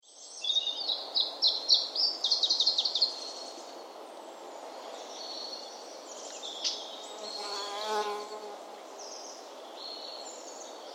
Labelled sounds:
Iberian Chiffchaff (Phylloscopus ibericus)
- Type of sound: song, subsong
- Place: Veiga de Pedramarrada, Carnota, Galicia, Spain
- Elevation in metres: 10
- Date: 2022-03-19 13:00